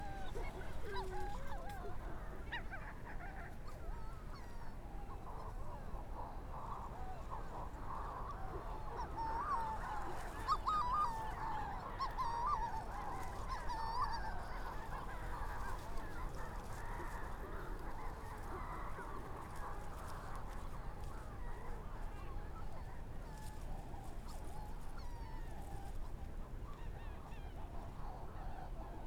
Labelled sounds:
Manx Shearwater (Puffinus puffinus)
- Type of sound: call
- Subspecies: puffinus
- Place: Marloes and St. Brides, Pembrokeshire, Wales, United Kingdom
- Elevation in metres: 30
- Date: 2016-05-20 00:04
- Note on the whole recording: Manx shearwater call ... not filtered ... parabolic ... background noise